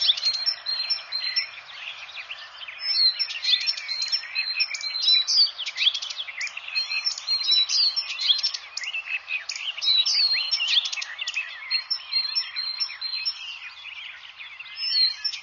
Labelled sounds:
Blyth's Reed Warbler (Acrocephalus dumetorum)